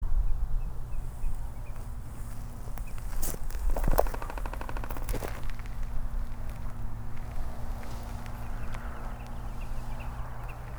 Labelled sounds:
Eurasian Three-toed Woodpecker (Picoides tridactylus)
- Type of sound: drumming
- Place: Surgutsky District, Khanty-Mansiyskiy avtonomnyy okrug, Russian Federation
- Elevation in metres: 80
- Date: 2018-06-02 09:30